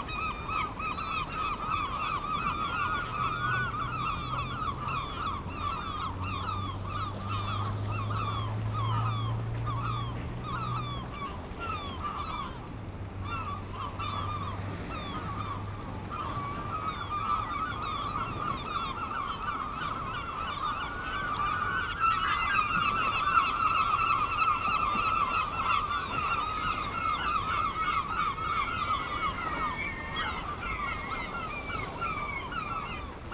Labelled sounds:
European Herring Gull (Larus argentatus)